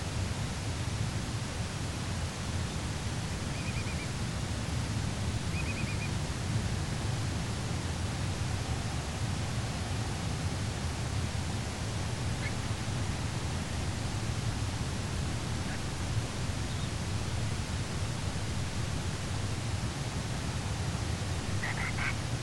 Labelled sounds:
Eurasian Whimbrel (Numenius phaeopus)
- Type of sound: nocturnal flight call